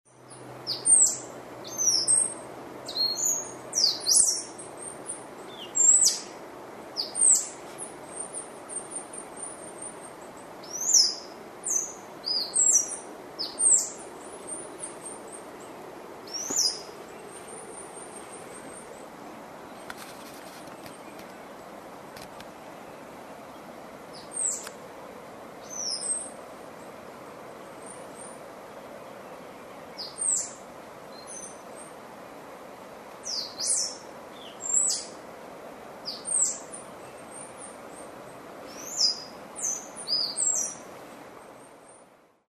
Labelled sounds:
Grey-browed Brushfinch (Arremon assimilis)
- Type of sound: song
- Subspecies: assimilis
- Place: Parque Nacional Podocarpus, San Francisco, Zamora Chinchipe, Ecuador
- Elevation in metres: 2200
- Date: 2011-10-04 06:00